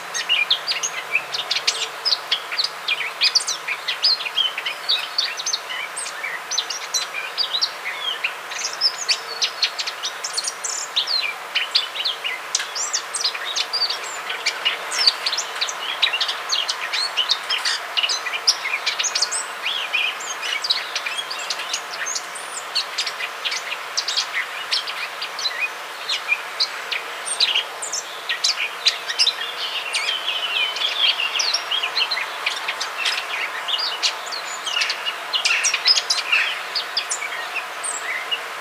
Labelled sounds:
Eurasian Blackcap (Sylvia atricapilla)
- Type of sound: subsong